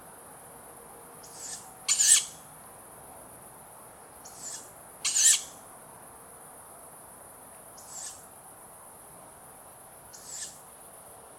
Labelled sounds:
Tawny Owl (Strix aluco)
- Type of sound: begging call